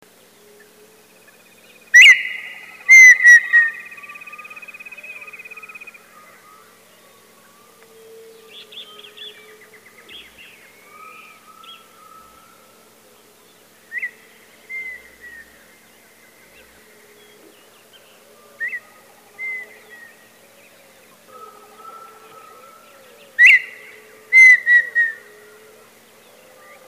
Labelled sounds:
Red-winged Tinamou (Rhynchotus rufescens)
- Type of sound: song
- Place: Emas National Park, Goias state, Brazil
- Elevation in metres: 850
- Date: 2009-08-09 08:30